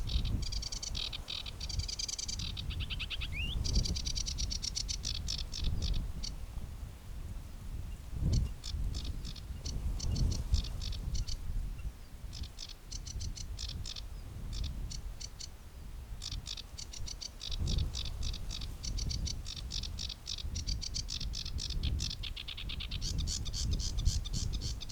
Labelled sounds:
Sedge Warbler (Acrocephalus schoenobaenus)
- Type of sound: song